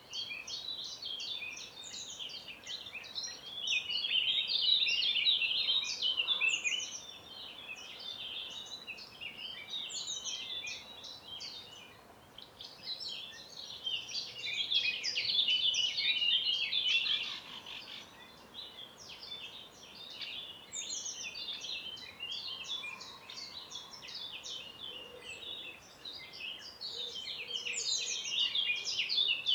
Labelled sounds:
Garden Warbler (Sylvia borin)
- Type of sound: song